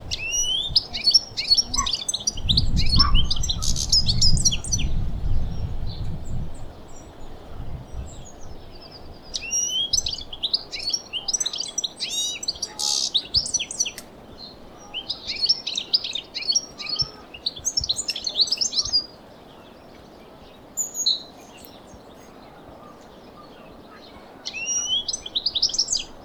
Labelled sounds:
European Goldfinch (Carduelis carduelis)
- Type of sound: subsong
- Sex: male
- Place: Great Britain (near Saint Mellons), Cardiff, Wales, United Kingdom
- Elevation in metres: 10
- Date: 2021-03-04 10:41
- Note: A small group singing from mature trees near bird feeders in urban parkland. Recording modified to remove excess background noise